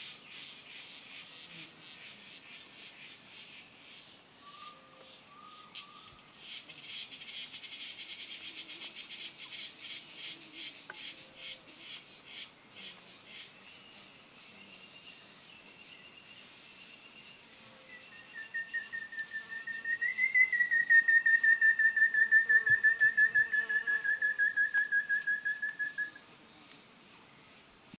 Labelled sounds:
Rufous-fronted Antthrush (Formicarius rufifrons)
- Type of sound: song